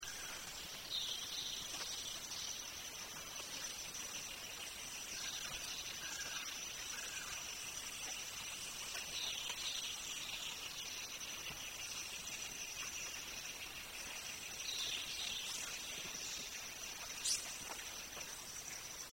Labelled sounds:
Tawny-winged Woodcreeper (Dendrocincla anabatina)
- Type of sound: call
- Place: El Chorogo, Puerto Armuelles, Chiriquí, Panama
- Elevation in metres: 300
- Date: 2011-03-09 07:10
- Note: Rainy morning, unfortunate ambient noise